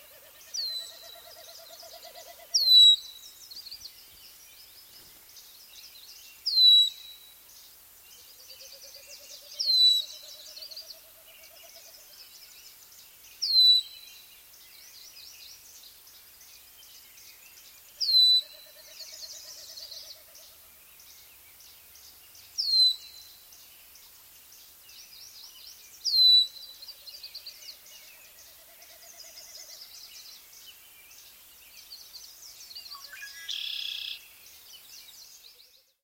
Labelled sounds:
Red-winged Blackbird (Agelaius phoeniceus)
- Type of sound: call
- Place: Foam Lake No. 276 (near Leslie), Division No. 10, Saskatchewan, Canada
- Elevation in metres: 550
- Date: 2013-06-22 04:00
- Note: Modifications: HPF 500 FO